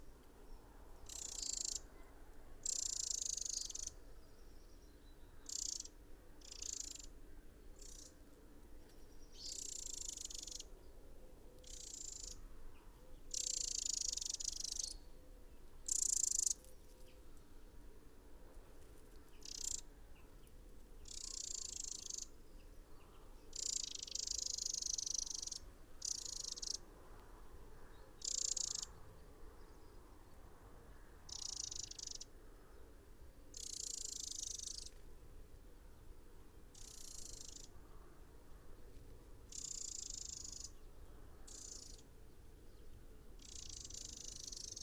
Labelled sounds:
Eurasian Wren (Troglodytes troglodytes)
- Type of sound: call
- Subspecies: troglodytes
- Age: adult
- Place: Great Britain (near Helperthorpe), North Yorkshire, England, United Kingdom
- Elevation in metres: 80
- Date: 2020-08-02 06:24